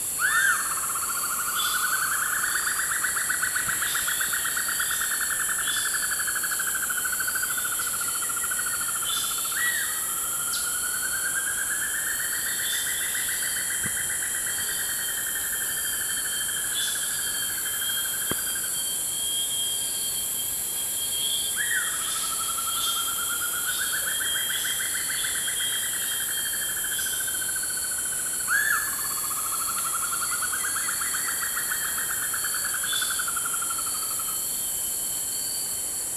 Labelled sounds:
Banded Broadbill (Eurylaimus javanicus)